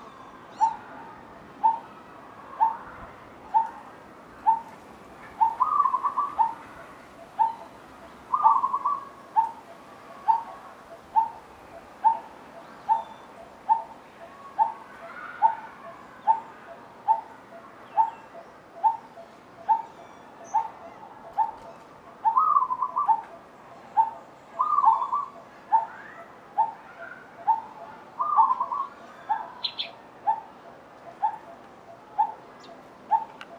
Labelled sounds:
Coppersmith Barbet (Psilopogon haemacephalus)
- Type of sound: song